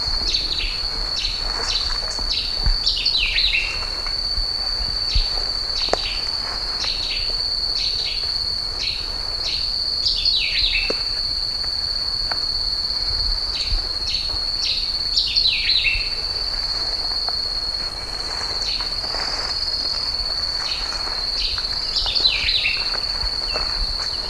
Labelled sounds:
Russet-capped Tesia (Tesia everetti)
- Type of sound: song
- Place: Flores, Bambor, Indonesia
- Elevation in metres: 750
- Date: 1997-08-11